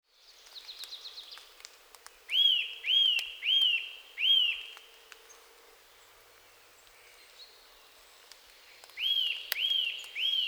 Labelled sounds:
Eurasian Nuthatch (Sitta europaea)
- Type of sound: song
- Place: Gmina Dzierzgowo, mławski, mazowieckie, Poland
- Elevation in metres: 190
- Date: 2017-04-03 08:00